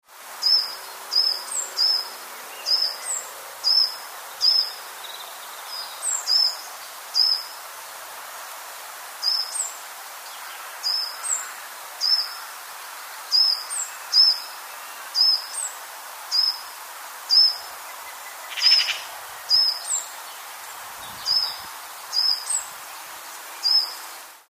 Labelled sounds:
Coal Tit (Periparus ater)
- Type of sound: alarm call
- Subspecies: britannicus
- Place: City of London Cemetery, Greater London, United Kingdom
- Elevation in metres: 15
- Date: 2009-04-13
- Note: Female alarm calling at Magpie and Jay whilst trying to enter nest hole